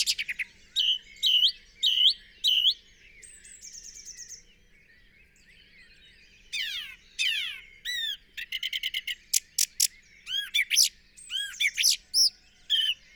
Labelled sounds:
Song Thrush (Turdus philomelos)
- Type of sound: song
- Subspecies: clarkei
- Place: Ryedale District (near Helperthorpe), North Yorkshire, England, United Kingdom
- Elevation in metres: 80
- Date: 2020-04-15 06:25